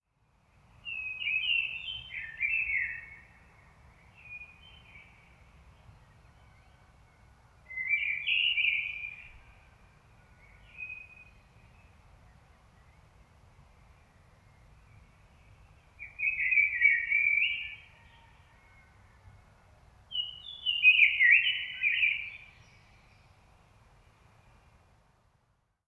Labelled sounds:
Common Blackbird (Turdus merula)
- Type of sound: song
- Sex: male
- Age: adult
- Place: Rda. Sant Ramon - Miquel (near Sant Boi de Llobregat), Barcelona, Catalunya, Spain
- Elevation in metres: 30
- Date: 2020-04-25 05:30
- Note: Grabado con técnica NocMig. Grabadora Olympus LS-P4 sin micrófono externo ni parábola. Zona metropolitana